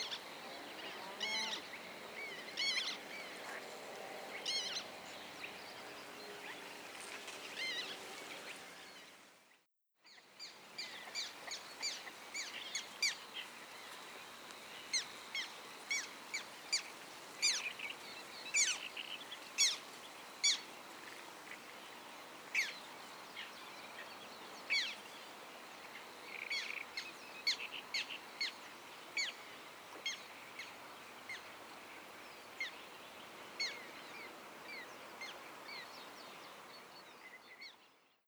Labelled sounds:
Black Tern (Chlidonias niger)